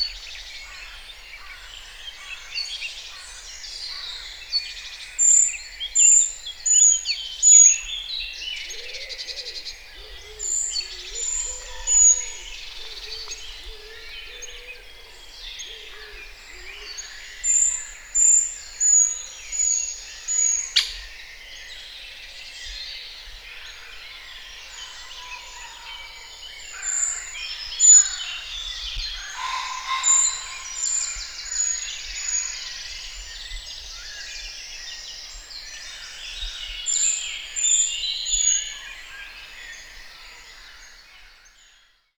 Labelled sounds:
Eurasian Treecreeper (Certhia familiaris)
- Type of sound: dawn song